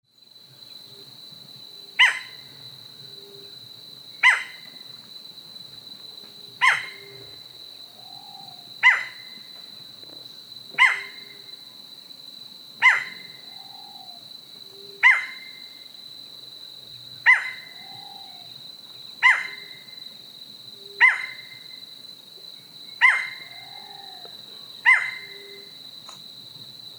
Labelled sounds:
Barred Forest Falcon (Micrastur ruficollis)
- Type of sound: call
- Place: RNA Arrierito Antioqueño, Anorí, Antioquia, Colombia
- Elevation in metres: 1800
- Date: 2017-01-24 07:12
- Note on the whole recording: One individual calling joined by a second individual. Habitat: primary forest